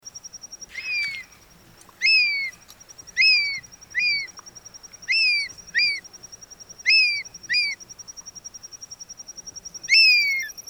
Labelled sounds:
Barred Hawk (Morphnarchus princeps)
- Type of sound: call
- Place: Mashpi Road, Pichincha, Ecuador
- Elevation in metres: 1300
- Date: 2010-07-07 15:00